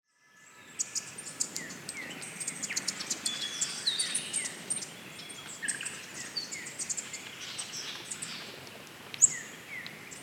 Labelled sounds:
Striated Thornbill (Acanthiza lineata)
- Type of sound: call
- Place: Mummel Gulf National Park, New South Wales, Australia
- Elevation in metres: 1200
- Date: 2020-06-25 08:30